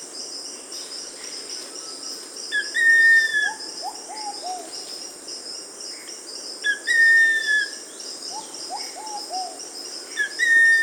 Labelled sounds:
Cinnamon Attila (Attila cinnamomeus)
- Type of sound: call